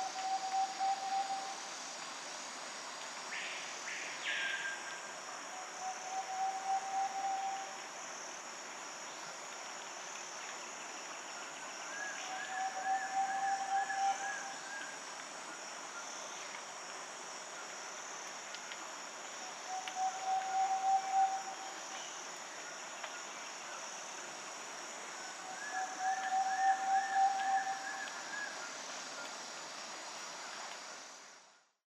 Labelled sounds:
Thrush-like Antpitta (Myrmothera campanisona)
- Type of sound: song